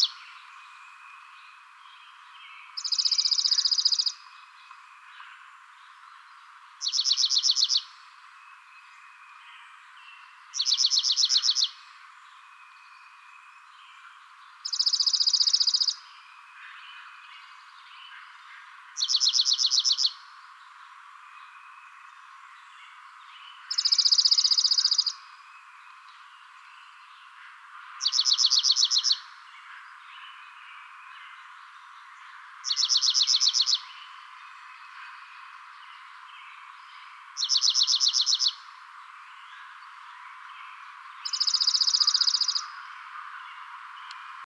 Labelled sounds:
Dark-eyed Junco (Junco hyemalis)
- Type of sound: call